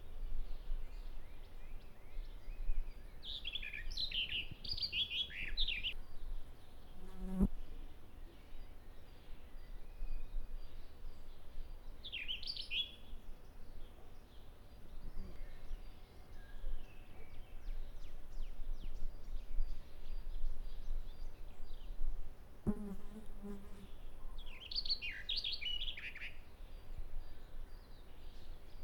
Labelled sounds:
Barred Warbler (Curruca nisoria)
- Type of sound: song